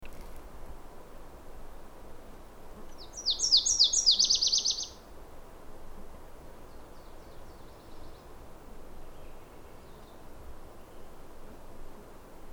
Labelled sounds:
Nashville Warbler (Leiothlypis ruficapilla)
- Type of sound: song
- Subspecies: ridgwayi
- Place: Keenes Horse Camp/ Muddy Meadows Area, Skamania County, Washington, United States
- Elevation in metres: 1300
- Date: 2015-06-17 11:18